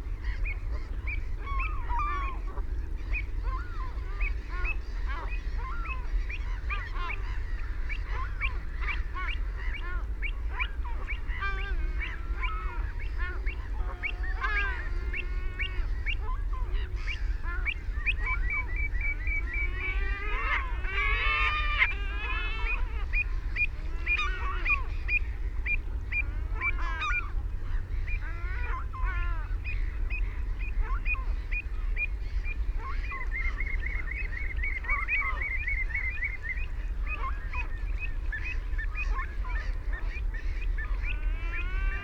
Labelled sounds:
Black-headed Gull (Chroicocephalus ridibundus)